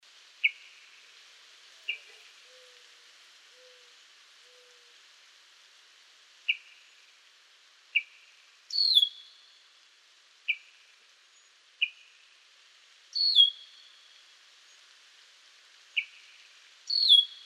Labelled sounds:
Red-winged Blackbird (Agelaius phoeniceus)
- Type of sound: call
- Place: San Bernardino National Wildlife Refuge, Cochise County, Arizona, United States
- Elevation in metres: 1100
- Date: 2015-06-07 11:18
- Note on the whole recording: male calling from a perch 5m up in a cottonwood next to a nesting pond